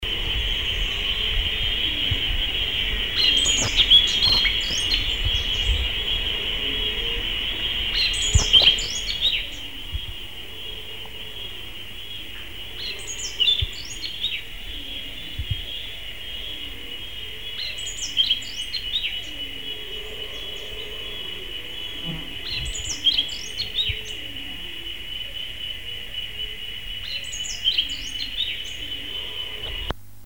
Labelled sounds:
Orange-billed Nightingale-Thrush (Catharus aurantiirostris)
- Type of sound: song
- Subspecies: aurantiirostris
- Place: Reserva Los Besotes_Vereda Los Besotes (Cerro Los Besotes), municipio Valledupar, Cesar, Colombia
- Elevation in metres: 470
- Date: 2001-05-24 07:00